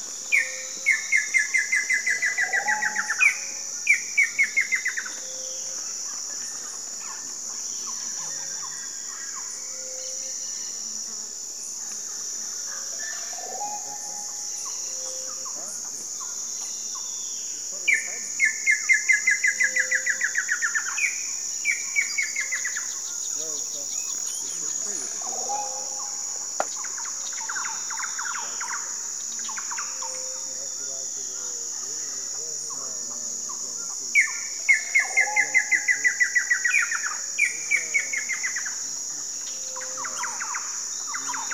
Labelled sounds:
White-lined Antbird (Myrmoborus lophotes)
- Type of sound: song